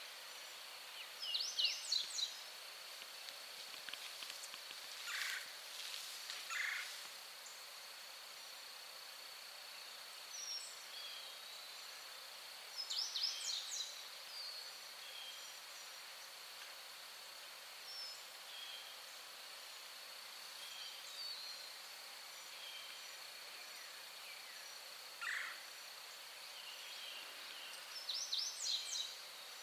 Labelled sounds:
Indigo Bunting (Passerina cyanea)
- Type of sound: song
- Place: Sully (near Centreville), Fairfax County, Virginia, United States
- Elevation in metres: 60
- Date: 2018-05-23 07:00